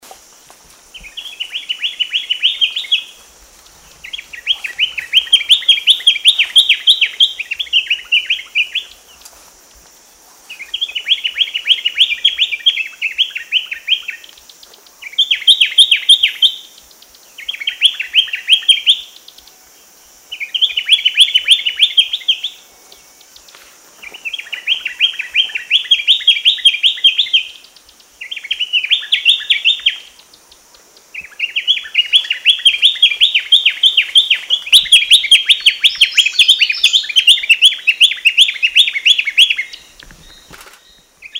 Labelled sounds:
Dark Newtonia (Newtonia amphichroa)
- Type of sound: song
- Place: Mananara Lodge, Anjozorobe, Madagascar
- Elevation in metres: 1300
- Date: 2013-12-15 09:00